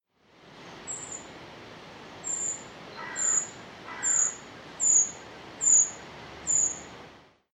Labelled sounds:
Eurasian Treecreeper (Certhia familiaris)
- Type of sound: call
- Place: Sönnerstgrundet, Umeå, Västerbottens län, Sweden
- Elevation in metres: 0
- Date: 2019-09-23 08:00